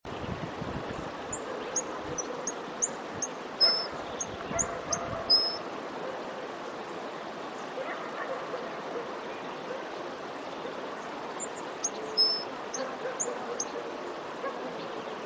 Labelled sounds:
White-bellied Hummingbird (Elliotomyia chionogaster)
- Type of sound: song
- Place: 6km west of La Florida, Amazonas, Peru
- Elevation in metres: 2000
- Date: 2010-10-11 8:45
- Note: Near the ECOAN feeders